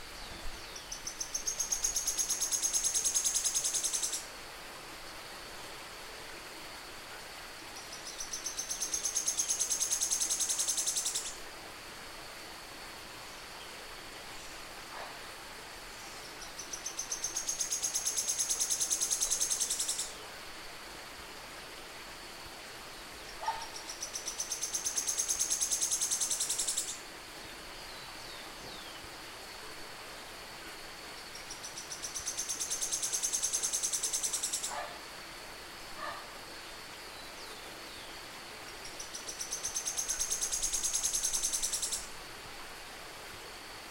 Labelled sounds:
Sharp-tailed Streamcreeper (Lochmias nematura)
- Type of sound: song
- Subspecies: nematura
- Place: Rio Bonito de Baixo - Nova Friburgo - RJ, Brazil
- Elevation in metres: 850
- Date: 2015-12-27 07:00